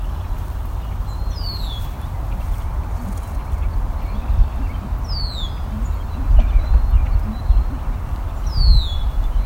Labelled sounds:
American Bittern (Botaurus lentiginosus)
- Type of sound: song
- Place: Lynnfield Marsh IBA, Essex County, Massachusetts, United States
- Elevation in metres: 20
- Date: 2019-04-08 19:00
- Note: Onk-a-chonk singing at 7:03pm from cattails at Lynnfield Marsh IBA. Ambi has been heard and seen in the marsh in spring and fall migrations in recent years. Historical breeder here